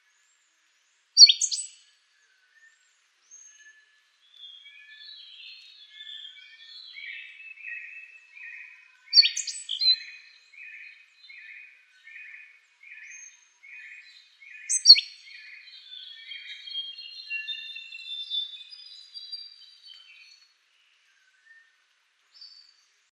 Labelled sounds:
Orange-billed Nightingale-Thrush (Catharus aurantiirostris)
- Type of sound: song